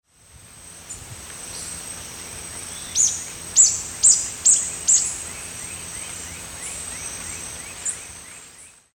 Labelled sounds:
Yellow-margined Flatbill (Tolmomyias flavotectus)
- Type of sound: song
- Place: Esmeraldas: Humedal de Yalare, Ecuador
- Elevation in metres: 20
- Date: 2002-02-16 11:35